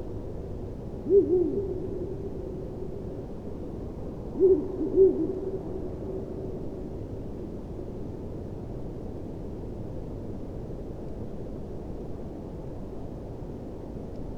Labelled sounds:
Ural Owl (Strix uralensis)
- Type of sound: song